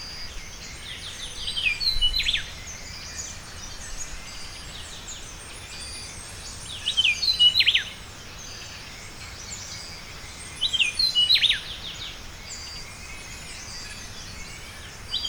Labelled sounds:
Rufous-breasted Wren (Pheugopedius rutilus)
- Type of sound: song